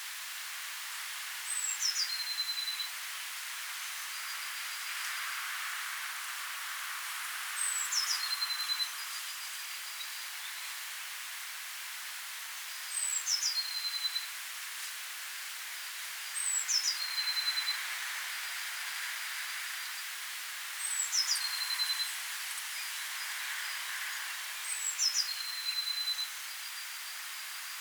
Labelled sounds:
Eurasian Blue Tit (Cyanistes caeruleus)
- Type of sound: song